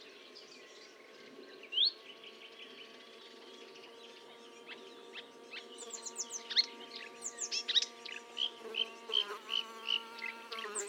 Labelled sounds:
Marsh Warbler (Acrocephalus palustris)
- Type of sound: song